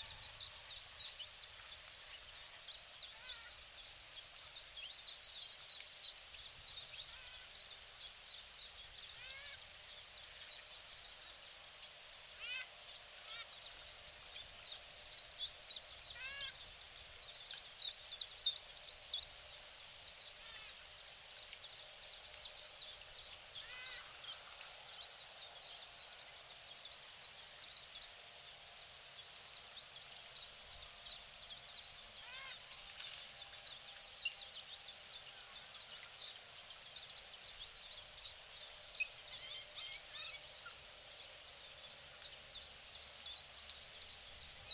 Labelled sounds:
Common Chiffchaff (Phylloscopus collybita)